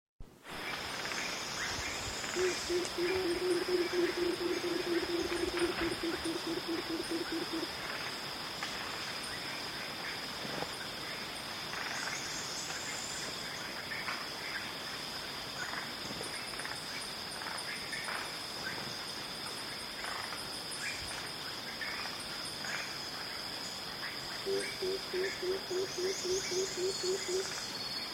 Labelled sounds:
White-mantled Barbet (Capito hypoleucus)
- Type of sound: song
- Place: RNA Reinita Cielo Azul, San Vicente de Chucuri, Santander, Colombia
- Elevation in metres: 1700
- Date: 2007-04-30
- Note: group of at least three birds. The guttural calls are also this species